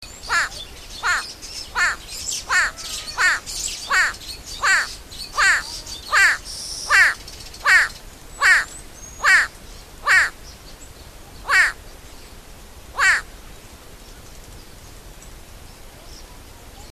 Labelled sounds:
White-bellied Go-away-bird (Crinifer leucogaster)
- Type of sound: call
- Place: American Campsite, Langano, Ethiopia
- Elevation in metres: 1666
- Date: 2010-05-02